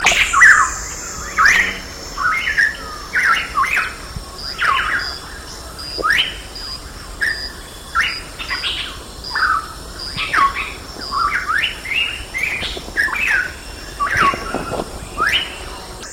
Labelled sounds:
Northern Variable Pitohui (Pitohui kirhocephalus)
- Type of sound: song
- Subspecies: meyeri
- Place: Waropen Atas, Papua, Indonesia
- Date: 2007-04-29 05:40